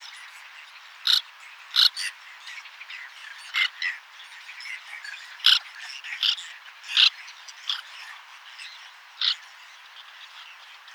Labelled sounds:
White-winged Tern (Chlidonias leucopterus)
- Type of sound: flight call
- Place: Gorgova, Comuna Maliuc, Județul Tulcea, Romania
- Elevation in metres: 0
- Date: 2014-06-26 11:30
- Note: A big mixed colony of Chlidonias sp. in a lake of the Danube Delta. Some birds fly above the colony and one lands on the waterlilies